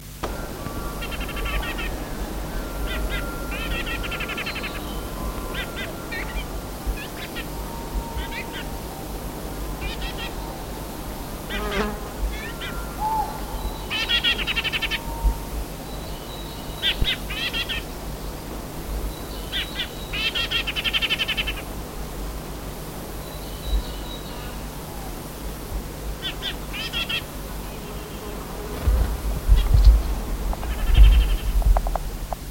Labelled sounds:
Chinese White-browed Rosefinch (Carpodacus dubius)
- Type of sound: call
- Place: Jiuzhaigou, above Long Lake, China
- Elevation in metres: 3200
- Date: 1999-05-27
- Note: Previously published on AVoCet as AV4929. Certainty: 100%. ID determined by: not specifically indicated; recordist normally sees birds recorded and indicates if any question; distinctive. GPS: xeno-canto